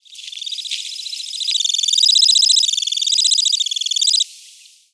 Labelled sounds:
Temminck's Stint (Calidris temminckii)
- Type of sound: song
- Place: Oppdal, Sør-Trøndelag, Norway
- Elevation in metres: 1100
- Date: 2015-06-30 07:00